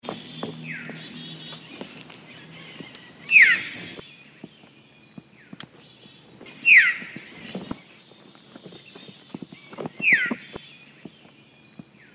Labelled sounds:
Veery (Catharus fuscescens)
- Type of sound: alarm call
- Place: Caroline (near Brooktondale), Tompkins County, New York, United States
- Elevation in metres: 420
- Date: 2018-06-29 07:30